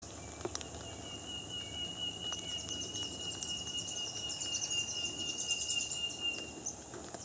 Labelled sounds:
Common Cicadabird (Edolisoma tenuirostre)
- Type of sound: call, song
- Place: Abbatoir Swamp, Julatten, Queensland, Australia
- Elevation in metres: 400
- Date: 2014-01-12 12:00
- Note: Extracted from video, very clear repetitive whistling